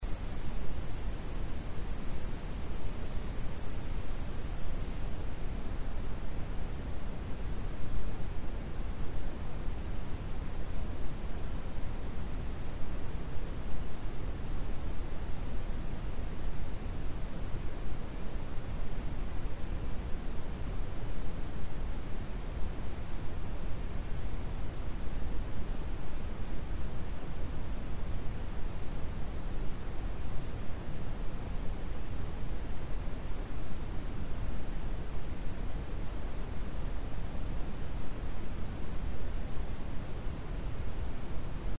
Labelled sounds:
Golden-winged Sparrow (Arremon schlegeli)
- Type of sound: Call
- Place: Reserva Los Besotes_Vereda Los Besotes (Cerro Los Besotes), municipio Valledupar, Cesar, Colombia
- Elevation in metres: 470
- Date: 2001-05-23 06:30